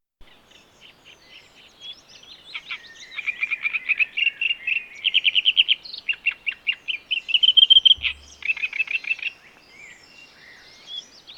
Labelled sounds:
Great Reed Warbler (Acrocephalus arundinaceus)
- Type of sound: song
- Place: Vlietland, Voorschoten, Zuid-Holland, Netherlands
- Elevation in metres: 0
- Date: 2004-05-31
- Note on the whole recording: A rather mellow song, lacking the more or less standard scratchy notes. Same bird as XC651594